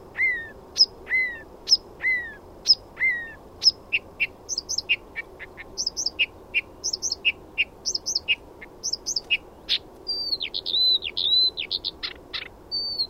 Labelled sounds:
Blyth's Reed Warbler (Acrocephalus dumetorum)
- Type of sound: song